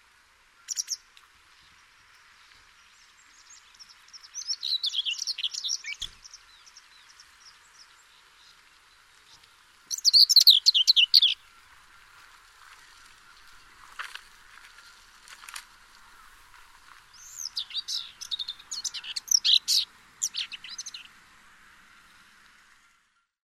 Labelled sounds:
Common Whitethroat (Curruca communis)
- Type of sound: song